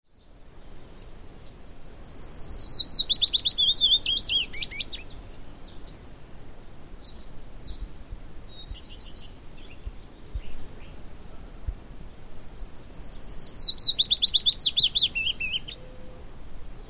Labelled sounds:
Willow Warbler (Phylloscopus trochilus)
- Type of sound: song
- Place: Hotelli Kuusamon Portti, Kajaanintie 151, 93999 Kuusamo, Finland
- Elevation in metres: 214
- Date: 2011-06-04 02:01